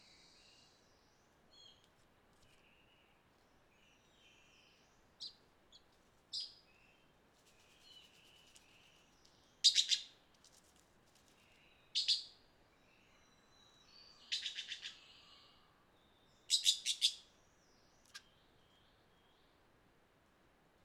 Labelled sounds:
Yellow-billed Blue Magpie (Urocissa flavirostris)
- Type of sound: call